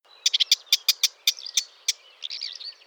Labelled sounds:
Common Whitethroat (Curruca communis)
- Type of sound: call
- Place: Chavenay, Yvelines, Île-de-France, France
- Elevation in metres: 130
- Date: 2020-05-08 09:00